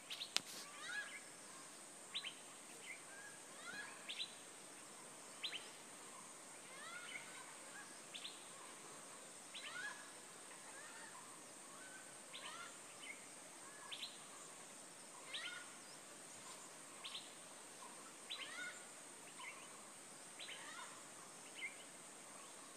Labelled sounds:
Malabar Pied Hornbill (Anthracoceros coronatus)
- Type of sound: call
- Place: Aveda Poppal Wadi, Uttara Kannada, Karnataka, India
- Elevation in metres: 600
- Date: 2015-03-13 07:00
- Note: iPhone 4 unedited